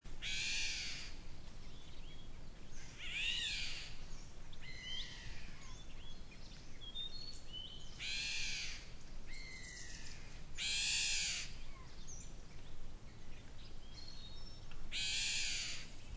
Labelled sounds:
Maroon Oriole (Oriolus traillii)
- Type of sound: call
- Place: Tambon Mae Sao, Amphoe Mae Ai, Chang Wat Chiang Mai, Thailand
- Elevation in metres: 1600
- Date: 2019-01-02 08:00